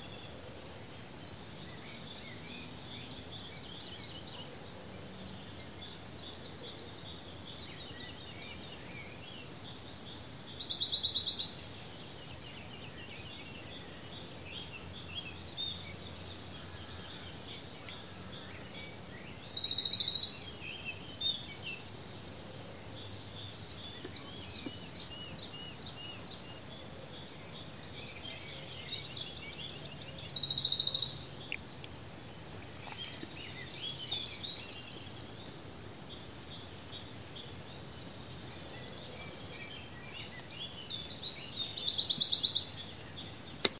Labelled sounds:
Western Bonelli's Warbler (Phylloscopus bonelli)
- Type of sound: song